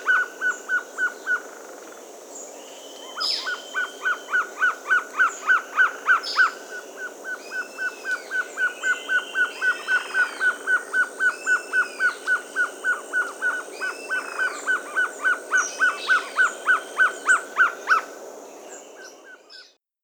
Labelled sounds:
Gartered Trogon (Trogon caligatus)
- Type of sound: song